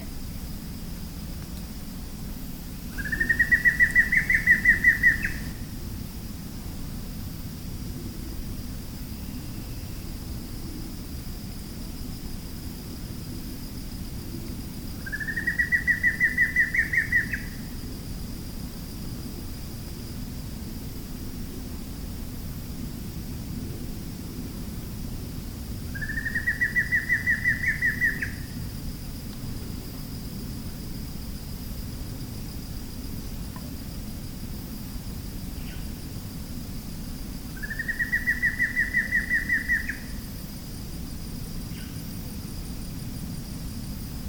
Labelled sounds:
Giant Antshrike (Batara cinerea)
- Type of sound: song
- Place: Cachoeira das Bromélias, Nova Veneza, Santa Catarina, Brazil
- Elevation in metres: 380
- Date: 2012-09-08 17:30